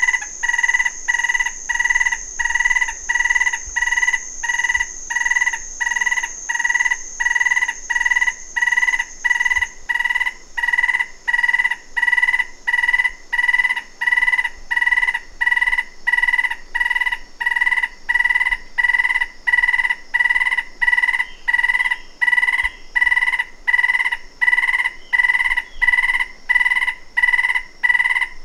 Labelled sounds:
Tatama Tapaculo (Scytalopus alvarezlopezi)
- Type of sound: song